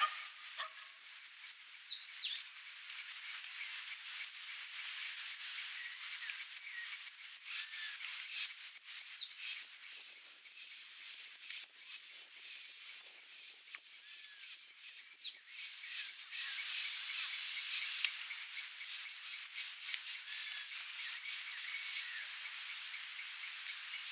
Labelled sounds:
Orange-headed Tanager (Thlypopsis sordida)
- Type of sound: song